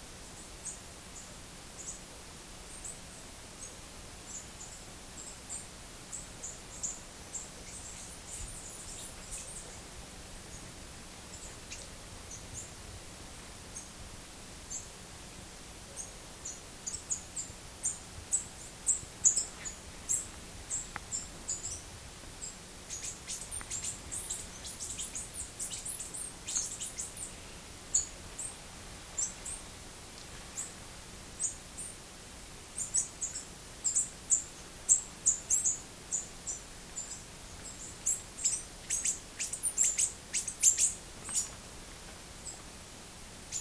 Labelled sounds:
Lacrimose Mountain Tanager (Anisognathus lacrymosus)